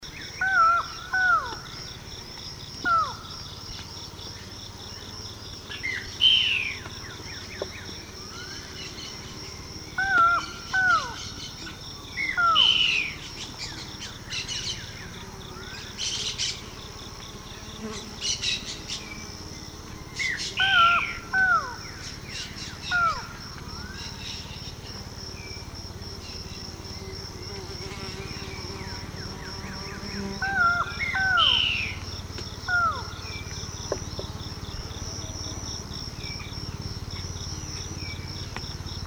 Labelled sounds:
Buckley's Forest Falcon (Micrastur buckleyi)
- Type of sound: song
- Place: Reserva Extrativista Alto Juruá. Foz do Breu, Brazil
- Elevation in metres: 230
- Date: 1999-09-14 06:45